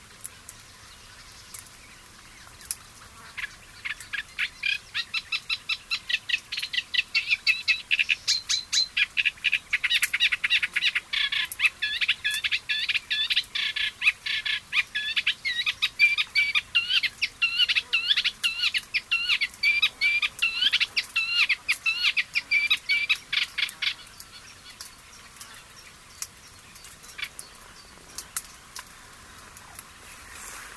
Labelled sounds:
Eurasian Reed Warbler (Acrocephalus scirpaceus)
- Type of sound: song